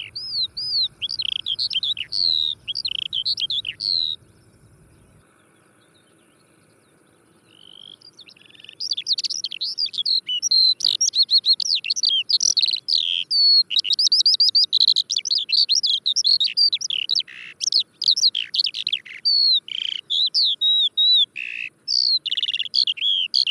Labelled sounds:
Eurasian Skylark (Alauda arvensis)
- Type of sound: song